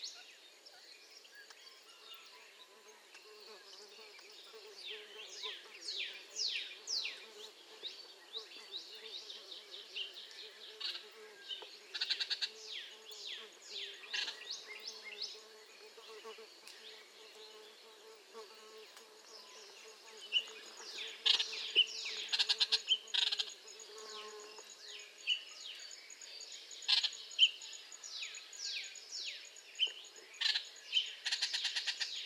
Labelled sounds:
Streak-backed Oriole (Icterus pustulatus)